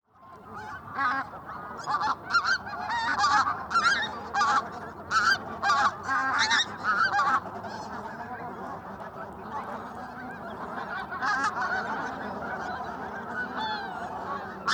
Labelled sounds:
Pink-footed Goose (Anser brachyrhynchus)
- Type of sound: call
- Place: East Chevington, Northumberland, England, United Kingdom
- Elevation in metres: 0
- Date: 2001-11-11 09:00